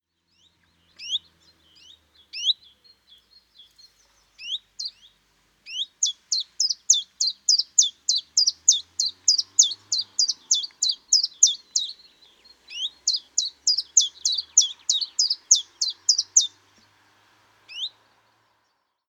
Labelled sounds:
Common Chiffchaff (Phylloscopus collybita)
- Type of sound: call, song
- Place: Hammervatnet, Levanger, Nord-Trøndelag, Norway
- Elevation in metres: 30
- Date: 2015-05-13 11:30